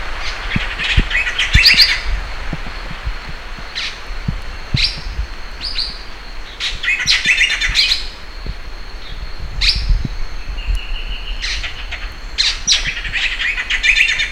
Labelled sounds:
Black-headed Saltator (Saltator atriceps)
- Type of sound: call